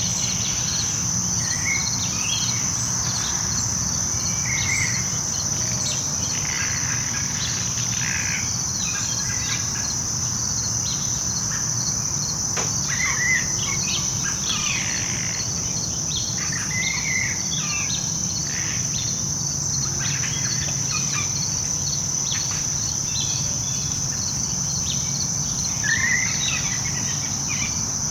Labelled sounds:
Blue Jay (Cyanocitta cristata)
- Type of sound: call
- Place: Middletown, Monmouth County, New Jersey, United States
- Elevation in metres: 30
- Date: 2017-08-13 06:30
- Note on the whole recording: calls during interactions, several birds. tweedl, prrl, crackle, whimper, grrrr